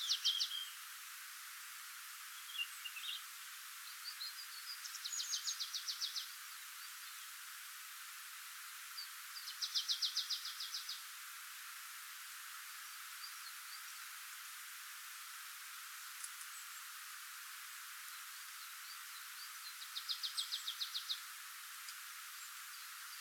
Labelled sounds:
Marsh Tit (Poecile palustris)
- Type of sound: song